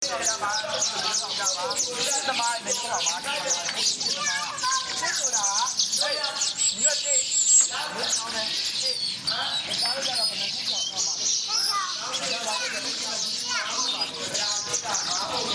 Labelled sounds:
Streaked Weaver (Ploceus manyar)
- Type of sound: call
- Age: adult
- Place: Maubin (near Shwe Taung Hmaw), Maubin, Ayeyarwady, Myanmar
- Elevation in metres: 0
- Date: 2017-07-24 09:00